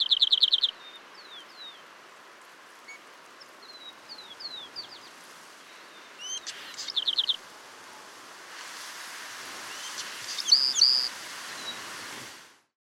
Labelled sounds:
Grass Wren (Cistothorus platensis)
- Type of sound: song